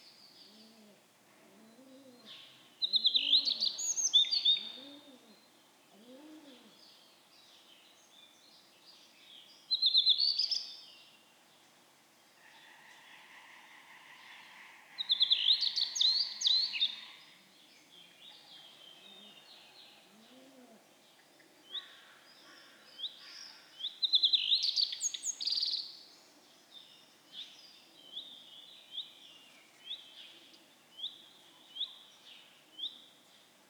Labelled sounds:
Common Redstart (Phoenicurus phoenicurus)